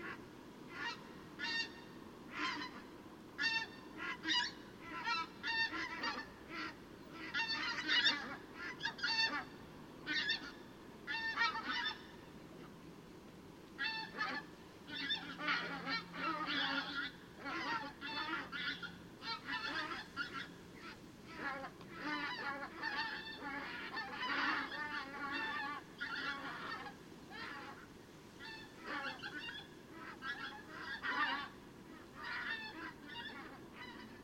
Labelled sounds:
Pink-footed Goose (Anser brachyrhynchus)
- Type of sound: nocturnal flight call